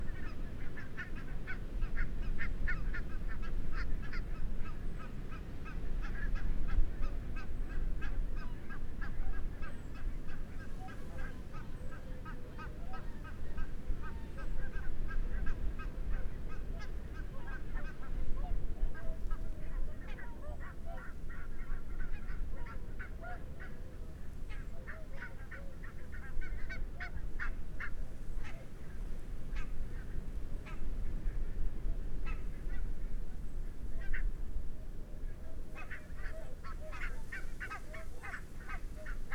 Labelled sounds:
Barnacle Goose (Branta leucopsis)
- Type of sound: call, flight call
- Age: adult
- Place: Ruthwell, Dumfries and Galloway, Scotland, United Kingdom
- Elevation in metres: 10
- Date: 2022-02-03 07:50